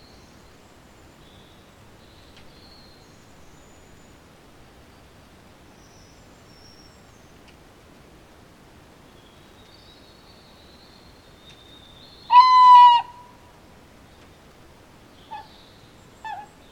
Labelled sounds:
Tawny Owl (Strix aluco)
- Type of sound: song